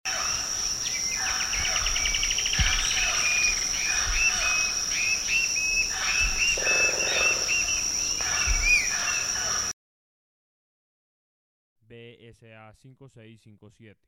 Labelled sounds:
Bronzy Jacamar (Galbula leucogastra)
- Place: PNN Chiribiquete, cunaré- Amú, Colombia
- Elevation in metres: 350
- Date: 2001-01-02